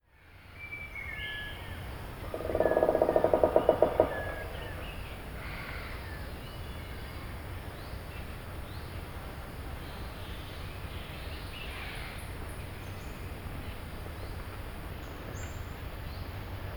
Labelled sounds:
Rufous Woodpecker (Micropternus brachyurus)
- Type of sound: drumming
- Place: Khlong Suan, Khlong Saeng Wildlife Sanctuary, Suratthani Province, Thailand
- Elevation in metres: 110
- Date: 2016-01-21 09:30